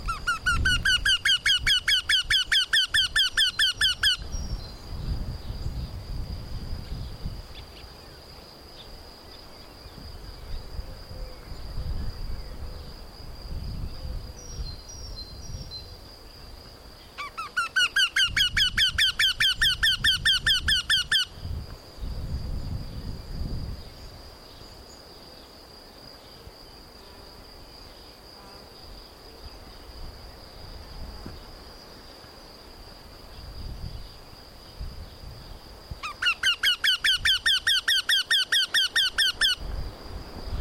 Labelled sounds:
Eurasian Wryneck (Jynx torquilla)
- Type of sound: song
- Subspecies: torquilla
- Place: Szob, Pest County, Hungary
- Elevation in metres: 150
- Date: 2021-05-11 10:00